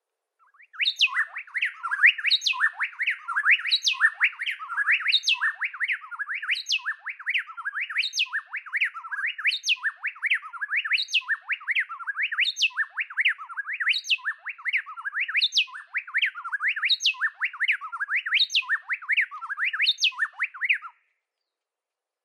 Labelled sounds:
Plain-tailed Wren (Pheugopedius euophrys)
- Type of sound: duet
- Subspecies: euophrys
- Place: Calacali (near Quito), Distrito Metropolitano de Quito, Pichincha, Ecuador
- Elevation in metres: 3000
- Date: 2016-01-26 08:00